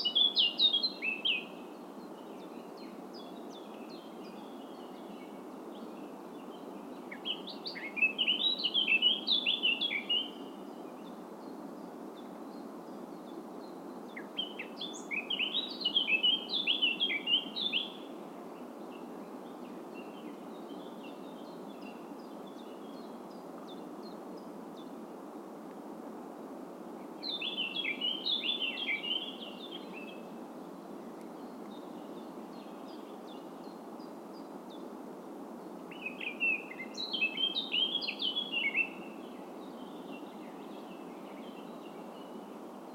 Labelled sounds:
Eurasian Blackcap (Sylvia atricapilla)
- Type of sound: song